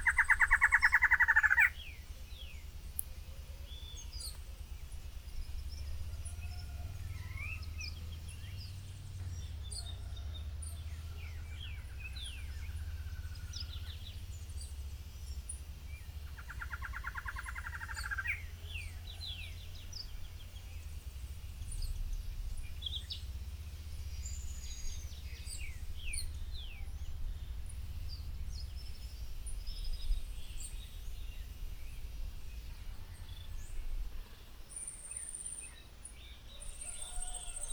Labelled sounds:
Barred Antshrike (Thamnophilus doliatus)
- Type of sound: song